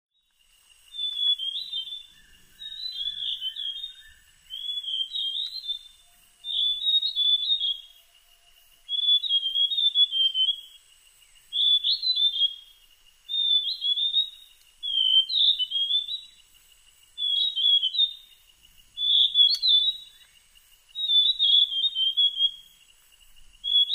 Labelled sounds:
Forest Robin (Stiphrornis erythrothorax)
- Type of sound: song
- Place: Ankasa NR, Ghana
- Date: 2022-03-25 16:00